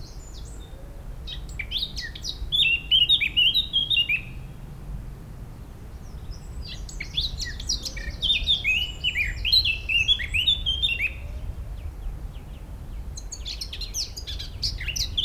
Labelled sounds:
Eurasian Blackcap (Sylvia atricapilla)